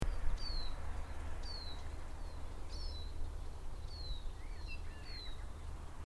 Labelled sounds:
Eurasian Siskin (Spinus spinus)
- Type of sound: flight call
- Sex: male
- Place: Lower Voe Junction (near Voe), Shetland Islands, Scotland, United Kingdom
- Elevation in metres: 30
- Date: 2020-06-15 06:30
- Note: Calls from male flying over small plantation